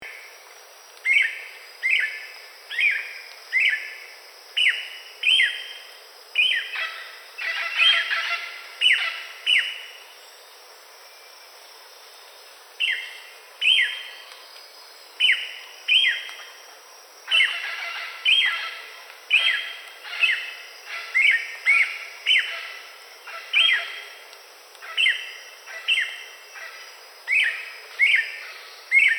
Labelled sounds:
Scarlet-rumped Cacique (Cacicus microrhynchus)
- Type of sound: call
- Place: Pipeline Road, Colon, Panama
- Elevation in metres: 50
- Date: 2009-03-24 07:50